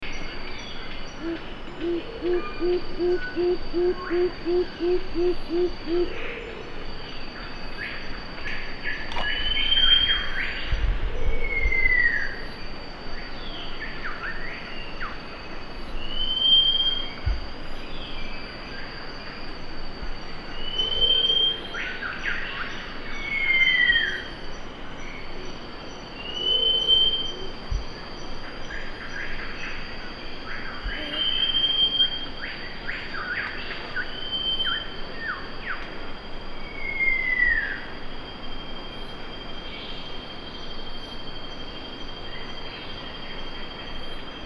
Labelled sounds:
Superb Fruit Dove (Ptilinopus superbus)
- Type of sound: song
- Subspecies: superbus
- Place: Mt Austen, Guadalcanal, Solomon Islands
- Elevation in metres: 320
- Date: 2015-09-20 06:33
- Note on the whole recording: Not seen calling, but this species was seen in the immediate vicinity and the only other Ptilinopus likely here is viridis, which has a distinctively different vocalisation